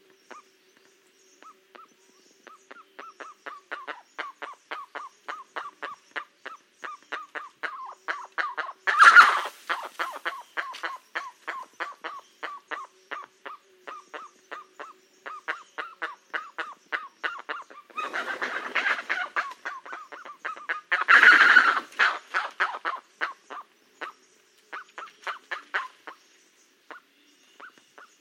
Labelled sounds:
Andean Guan (Penelope montagnii)
- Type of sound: call